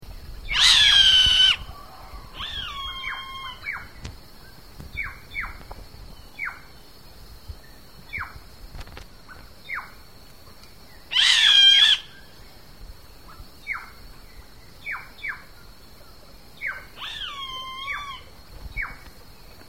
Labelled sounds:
Roadside Hawk (Rupornis magnirostris)
- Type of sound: call
- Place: Mora, Santa Cruz, Bolivia
- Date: 1993-05-02 6:30